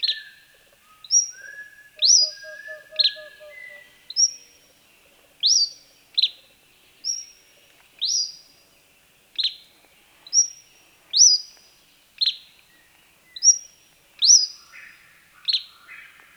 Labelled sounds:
Cordilleran Flycatcher (Empidonax occidentalis)
- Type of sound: song